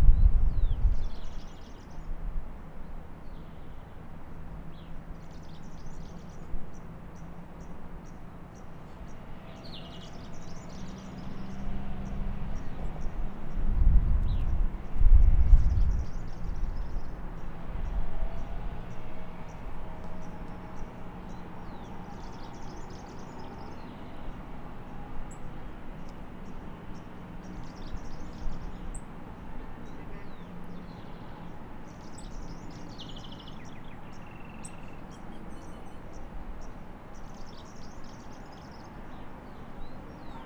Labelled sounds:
Black Flowerpiercer (Diglossa humeralis)
- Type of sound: song
- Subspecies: aterrima
- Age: adult
- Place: Itchimbia (near Quito), Metropolitan District of Quito, Pichincha, Ecuador
- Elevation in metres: 2900
- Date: 2024-01-04 10:30
- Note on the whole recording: patch of dense humid scrub regenerating after fire